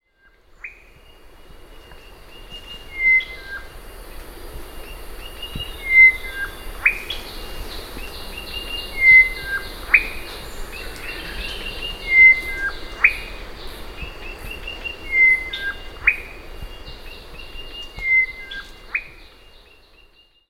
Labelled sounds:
Yellow-bellied Wattle-eye (Platysteira concreta)
- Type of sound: song
- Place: Kakamega Forest (near Kakamega), Shinyalu, Kakamega County, Kenya
- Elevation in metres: 1600
- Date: 2022-06-09 07:40